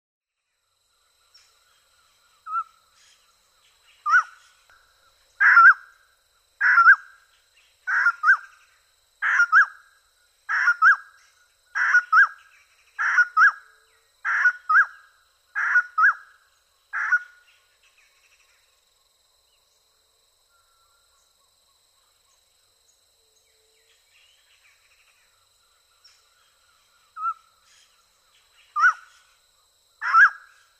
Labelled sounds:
Buffy-crowned Wood Partridge (Dendrortyx leucophrys)
- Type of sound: song
- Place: Finca El Zur, Escuintla, Guatemala
- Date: 2024-02-10 07:30